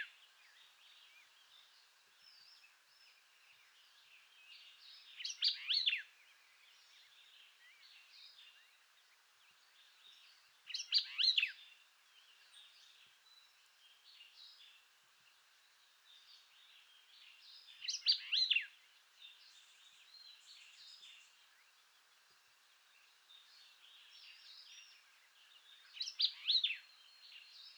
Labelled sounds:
Slaty Vireo (Vireo brevipennis)
- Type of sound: song